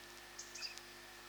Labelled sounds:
Common Ringed Plover (Charadrius hiaticula)
- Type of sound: call
- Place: Nyköping Municipality, Södermanland County, Sweden
- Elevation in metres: 10
- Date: 2022-08-30 02:30